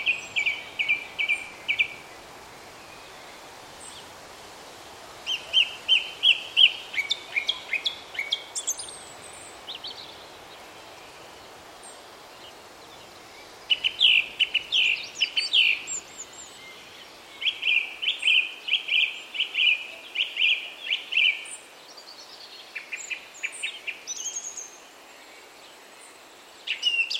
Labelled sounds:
Song Thrush (Turdus philomelos)
- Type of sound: song